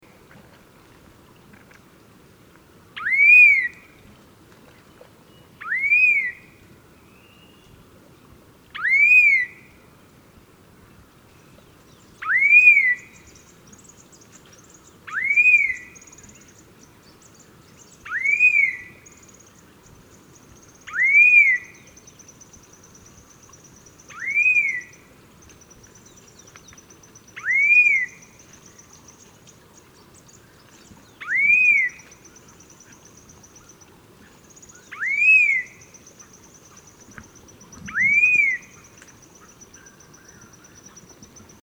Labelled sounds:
Chestnut-crowned Laughingthrush (Trochalopteron erythrocephalum)
- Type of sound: call
- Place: Lama Camp, near Eaglenest WLS, Arunachal Pradesh, India
- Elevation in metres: 2400
- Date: 2019-04-22 06:30